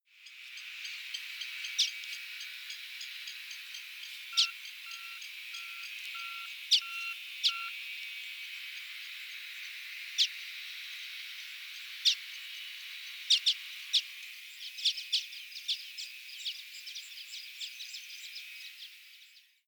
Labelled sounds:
Crimson-rumped Waxbill (Estrilda rhodopyga)
- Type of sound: call
- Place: Djibouti Region; Camp Lemonnier, 5.5 km SE Djibouti, Djibouti
- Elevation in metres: 0
- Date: 2014-05-14